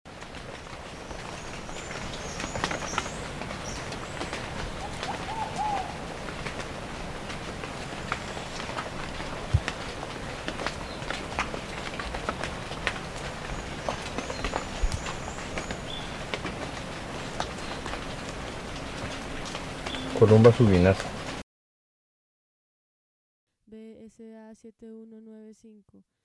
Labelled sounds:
Ruddy Pigeon (Patagioenas subvinacea)
- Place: PNN Cueva de los Guácharos, Colombia
- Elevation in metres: 1810
- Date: 2001-01-11